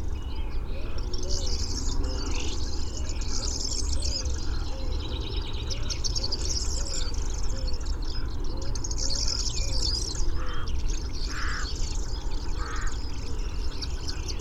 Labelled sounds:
Corn Bunting (Emberiza calandra)